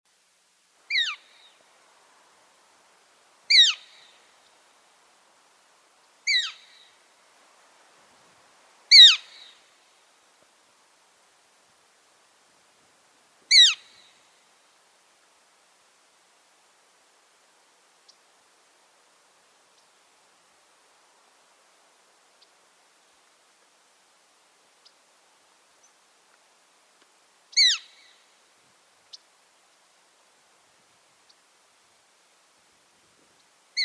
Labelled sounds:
Gilded Flicker (Colaptes chrysoides)
- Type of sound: call
- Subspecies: brunnescens
- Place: Catavina, Baja California, Mexico
- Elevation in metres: 600
- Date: 2001-03-03 17:05
- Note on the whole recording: 2nd recording of this bird